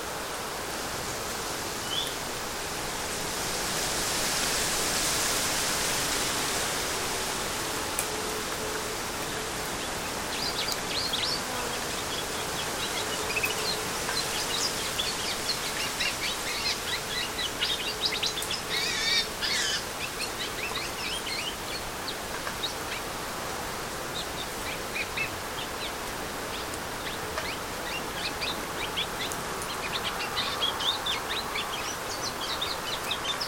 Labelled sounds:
Hawaii Amakihi (Chlorodrepanis virens)
- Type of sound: subsong